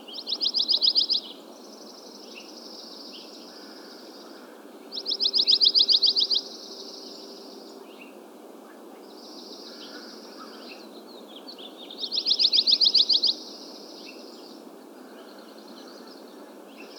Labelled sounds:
Dark-eyed Junco (Junco hyemalis)
- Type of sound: song